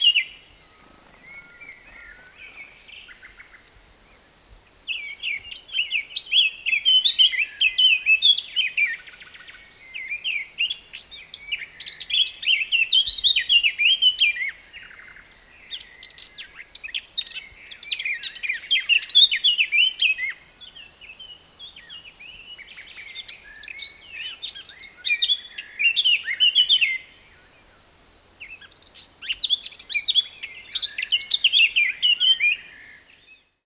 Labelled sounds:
Eurasian Blackcap (Sylvia atricapilla)
- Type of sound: song